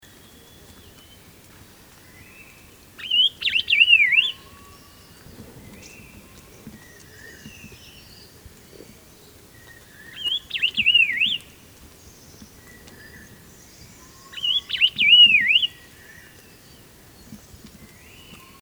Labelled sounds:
Black-faced Laughingthrush (Trochalopteron affine)
- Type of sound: song
- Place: Eaglenest Pass, Eaglenest WLS, Arunachal Pradesh, India
- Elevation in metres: 2800
- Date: 2019-04-23 06:30